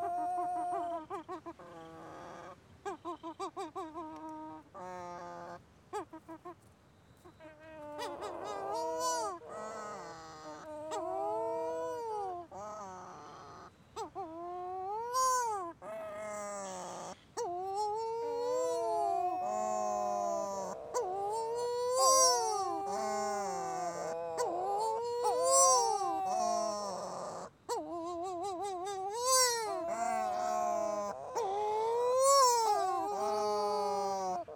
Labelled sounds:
Wedge-tailed Shearwater (Ardenna pacifica)
- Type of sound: call